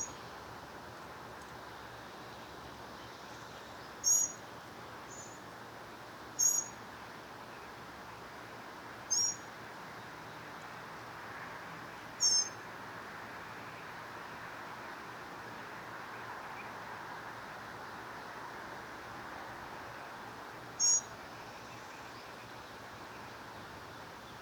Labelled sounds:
Northern Mockingbird (Mimus polyglottos)